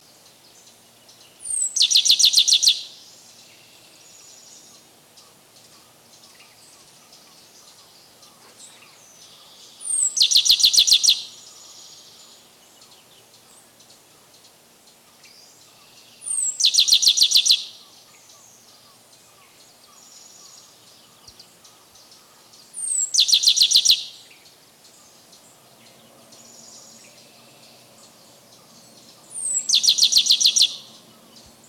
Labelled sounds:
Collared Towhee (Pipilo ocai)
- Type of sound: song
- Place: Floripondio road, Volcan de Nieve, Jalisco, Mexico
- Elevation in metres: 2400
- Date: 2002-03-25 06:45
- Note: ID certainty 100%. (Archiv. tape 141 side A track 21 seq. A)